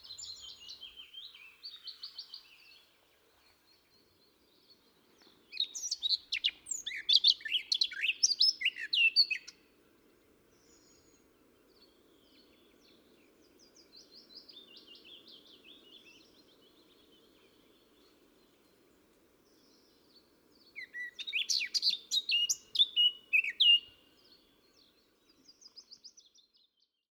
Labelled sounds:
Eurasian Blackcap (Sylvia atricapilla)
- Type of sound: song